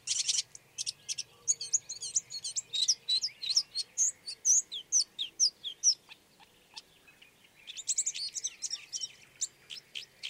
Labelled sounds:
Red-backed Shrike (Lanius collurio)